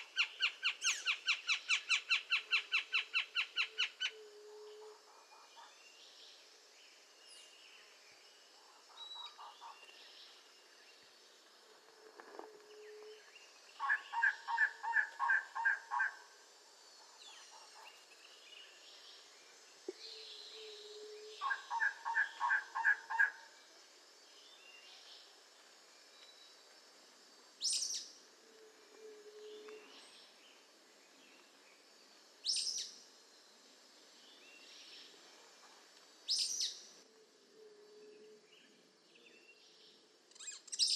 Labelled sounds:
Elegant Trogon (Trogon elegans)
- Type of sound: song